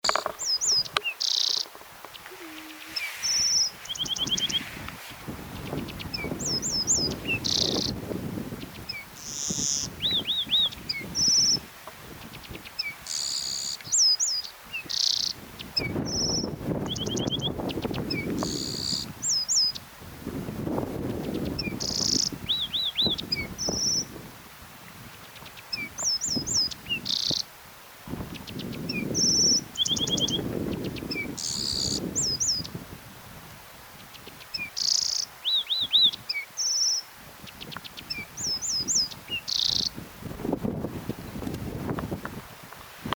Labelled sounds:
Grass Wren (Cistothorus platensis)
- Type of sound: song
- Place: Pichincha, Ecuador
- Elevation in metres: 4000
- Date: 2017-11-23 11:30
- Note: About 40ft away in shrubby paramo near a large lake. Same individual as XC401308